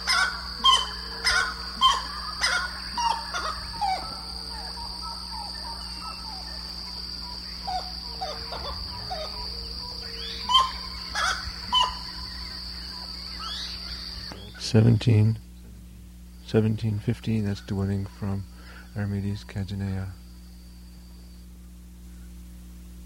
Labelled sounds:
Grey-cowled Wood Rail (Aramides cajaneus)
- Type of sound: song